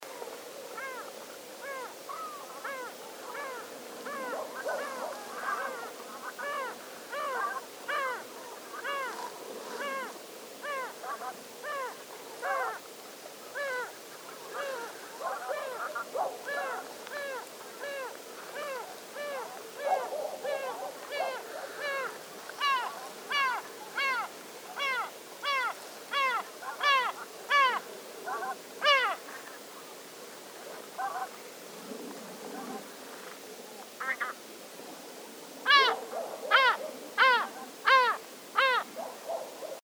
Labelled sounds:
Caspian Gull (Larus cachinnans)
- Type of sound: flight call
- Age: adult
- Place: Mietków, Województwo dolnośląskie, Poland
- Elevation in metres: 170
- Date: 2019-12-29 14:00